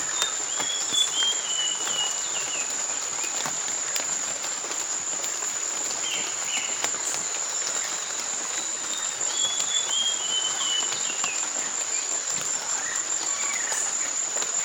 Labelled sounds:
Blue-black Grosbeak (Cyanoloxia cyanoides)
- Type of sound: song